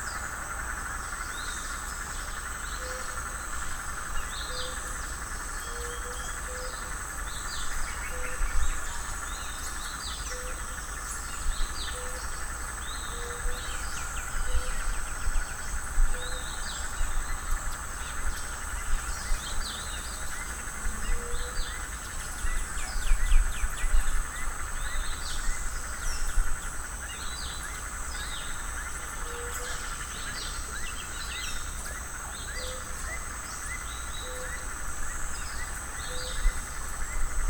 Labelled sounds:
Greater Ani (Crotophaga major)
- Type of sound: song